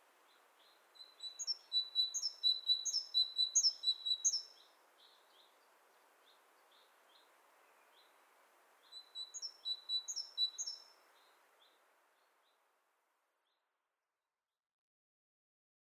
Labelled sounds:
Great Tit (Parus major)
- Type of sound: song